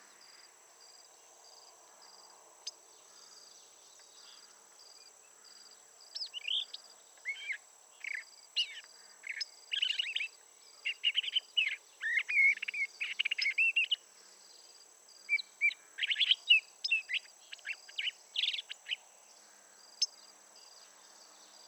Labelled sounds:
Crissal Thrasher (Toxostoma crissale)